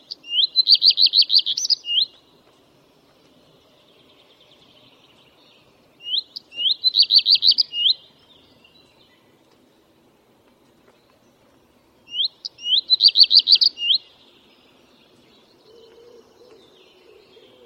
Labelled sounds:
Black Redstart (Phoenicurus ochruros)
- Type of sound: song